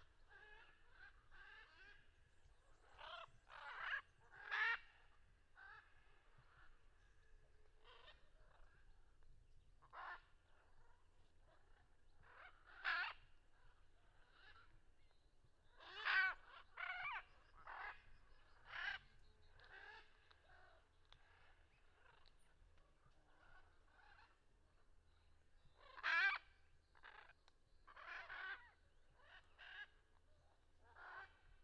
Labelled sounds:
Military Macaw (Ara militaris)